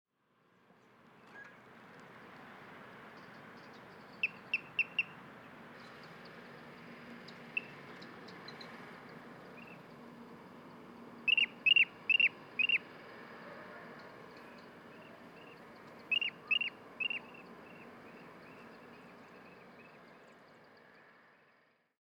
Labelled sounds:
Olive Bee-eater (Merops superciliosus)
- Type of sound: flight call
- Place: Anakao Ocean Lodge, Madagascar
- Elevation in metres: 10
- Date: 2015-11-06 16:23